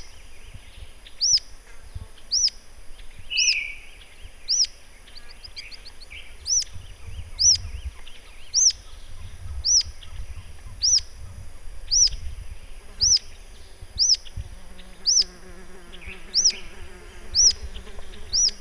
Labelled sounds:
Brown Tinamou (Crypturellus obsoletus)
- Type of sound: song